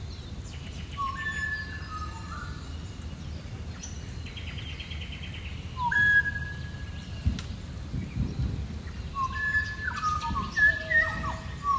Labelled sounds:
Pied Butcherbird (Cracticus nigrogularis)
- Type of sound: song
- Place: Peak Crossing, City of Ipswich, Queensland, Australia
- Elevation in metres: 70
- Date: 2022-09-10 06:00
- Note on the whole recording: Recorded in my tent att Ivory's Rock Conference Centre. Eucalyptus woodland